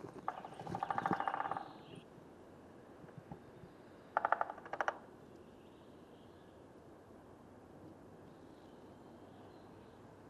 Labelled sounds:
American Three-toed Woodpecker (Picoides dorsalis)